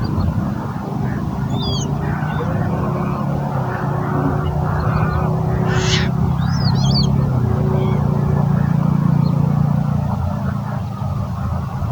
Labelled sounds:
Brown-headed Gull (Chroicocephalus brunnicephalus)